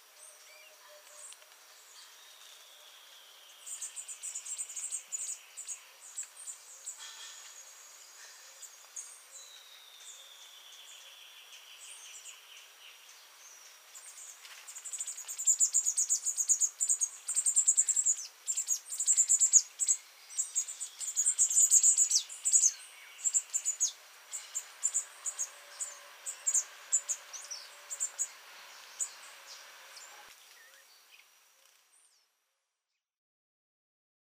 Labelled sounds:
Chestnut-capped Warbler (Basileuterus delattrii)
- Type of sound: song
- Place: Reserva Natural la Primavera, Ibagué, Tolima, Colombia
- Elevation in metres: 1100
- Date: 2017-06-09 09:17
- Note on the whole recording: Tres individuos forrajeando en el estrato medio de un árbol en el borde de carretera Grabación hecha en el marco del Proyecto "Estudio técnico y participativo de la biodiversidad aviar del municipio de Ibagué – Tolima, como estrategia para la consolidación del ecoturismo de aves, la conservación de sus hábitats y el desarrollo de procesos de educación ambiental" Universidad de Ibagué - Rednatur - Colciencias